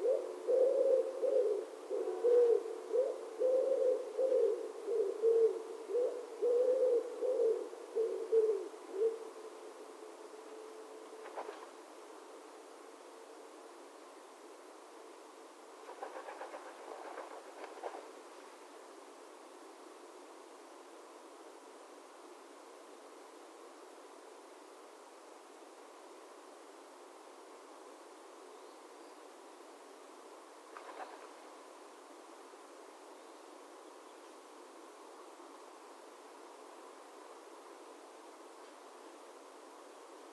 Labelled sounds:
Common Wood Pigeon (Columba palumbus)
- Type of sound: song